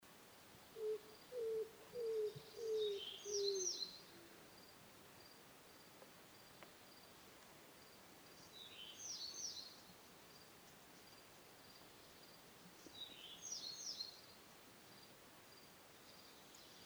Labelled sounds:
Greater Roadrunner (Geococcyx californianus)
- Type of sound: song
- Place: Paradise Cemetery, Chiricahua Mountains, Cochise County, Arizona, United States
- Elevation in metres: 1600
- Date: 2014-08-03 07:23